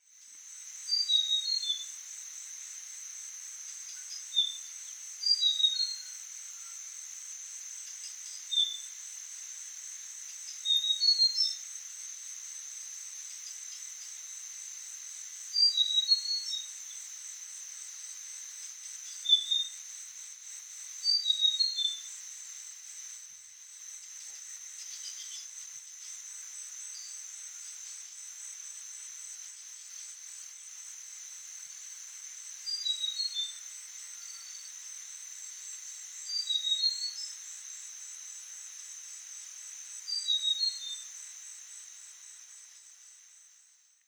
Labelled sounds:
Yellow-bellied Warbler (Abroscopus superciliaris)
- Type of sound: song
- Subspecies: superciliaris
- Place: Phonsavan, Xiangkhouang, Laos
- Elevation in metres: 1200
- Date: 2020-06-26 07:30